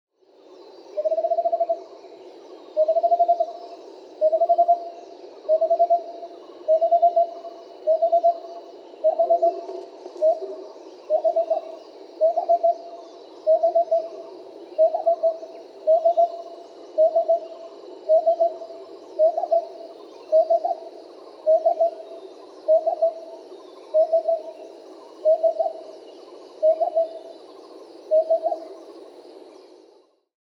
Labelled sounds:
Golden-whiskered Barbet (Psilopogon chrysopogon)
- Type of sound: song
- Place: Base of new road to Fraser's Hill. The Gap, Pahang, Malaysia
- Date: 2014-05-28 07:00